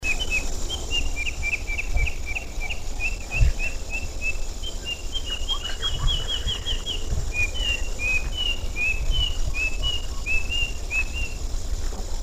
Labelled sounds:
Bearded Scrub Robin (Cercotrichas quadrivirgata)
- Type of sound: song
- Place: Udzungwa Mountains National Park, Iringa, Tanzania
- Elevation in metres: 600
- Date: 2011-10-27 08:31
- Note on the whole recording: Bird unseen. Individual singing from deep inside the forest and around eye level